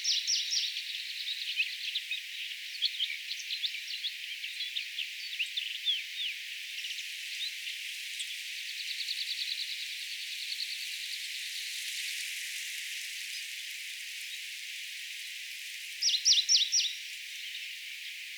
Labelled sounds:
Dusky Warbler (Phylloscopus fuscatus)
- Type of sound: song